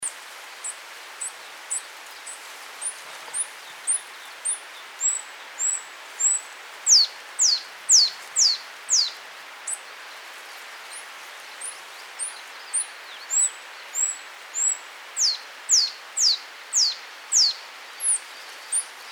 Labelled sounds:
White-browed Hemispingus (Kleinothraupis auricularis)
- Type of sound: song
- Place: Cerro Chinguela, W slope, Piura, Peru
- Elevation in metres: 3100
- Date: 2014-06-13 06:30
- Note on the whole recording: Dawn song in response to playback from a bird (same as in XC183908) that was seen well. Perched up in dense chusqueoid bamboo and low-stature temperate woodland near treeline. The population at this locality is the southern taxon H. (atropileus) auricularis, not the northerly H. a. atropileus, showing that the two do not change over at the Maranon